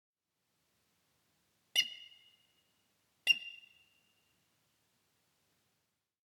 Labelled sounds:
Black-tailed Nativehen (Tribonyx ventralis)
- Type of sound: call
- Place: Mount Wood Homestead area, Sturt NP, New South Wales, Australia
- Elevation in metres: 130
- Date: 2020-08-28 22:30